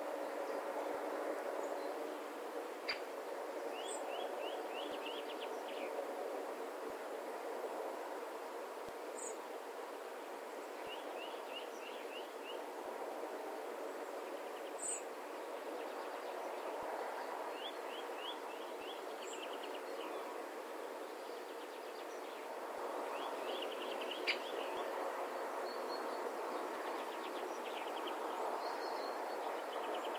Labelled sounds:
Great Spotted Woodpecker (Dendrocopos major)